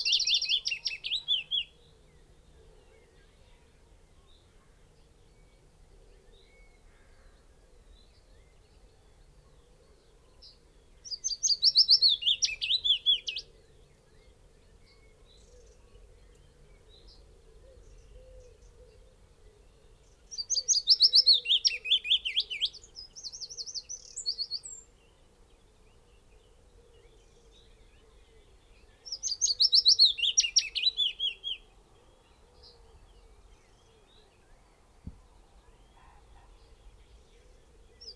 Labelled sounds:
Willow Warbler (Phylloscopus trochilus)
- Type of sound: song